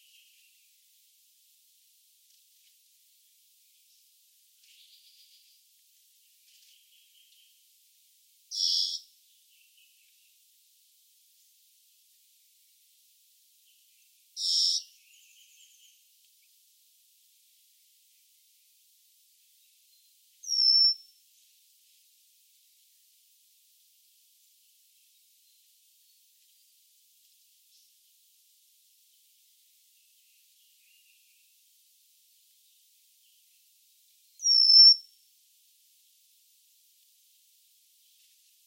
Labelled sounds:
White-crowned Forktail (Enicurus leschenaulti)
- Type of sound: call